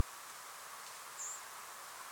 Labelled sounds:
Redwing (Turdus iliacus)
- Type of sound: flight call
- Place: Maarn, Utrechtse Heuvelrug, Utrecht, Netherlands
- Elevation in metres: 10
- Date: 2018-03-10 23:00
- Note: recorder runs all night in backyard to record calls of passing migrants